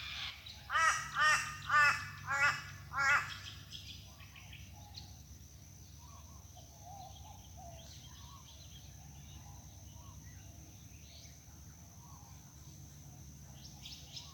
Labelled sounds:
Torresian Crow (Corvus orru)